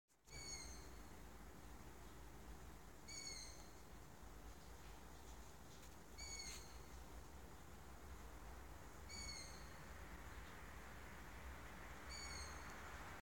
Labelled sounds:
Long-eared Owl (Asio otus)
- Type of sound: begging call
- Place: Cluj-Napoca, Municipiul Cluj - Napoca, Județul Cluj, Romania
- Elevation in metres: 340
- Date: 2018-06-17 00:00